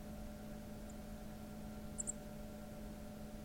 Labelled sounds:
Song Thrush (Turdus philomelos)
- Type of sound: alarm call, flight call
- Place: Culemborg, Culemborg, Gelderland, Netherlands
- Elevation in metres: 0
- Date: 2018-09-29 03:30
- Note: Call directly after passing songtrush. Same bird?